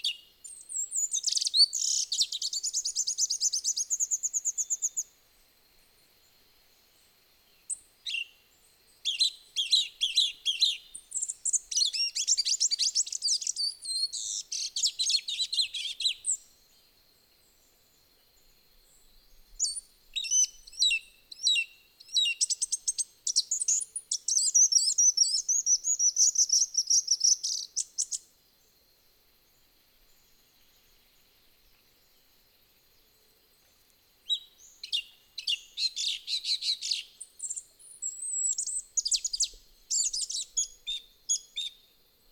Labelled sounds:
Yellow-legged Thrush (Turdus flavipes)
- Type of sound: song